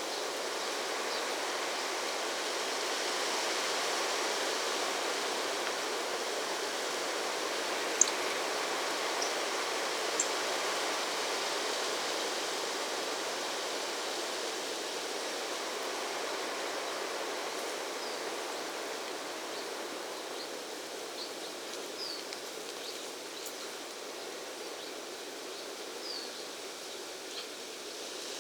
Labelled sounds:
Pine Bunting (Emberiza leucocephalos)
- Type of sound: call